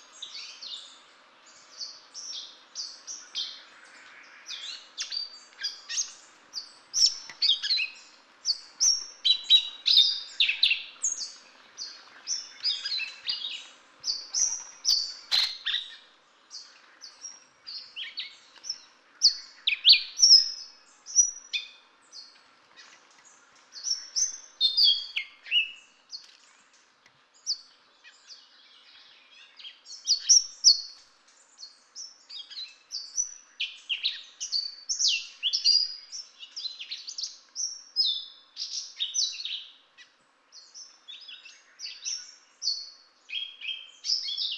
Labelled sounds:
White-tailed Crested Flycatcher (Elminia albonotata)
- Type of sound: song